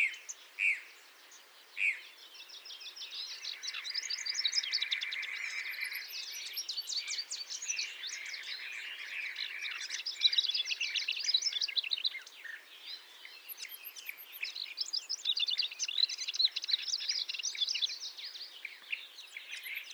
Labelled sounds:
House Wren (Troglodytes aedon)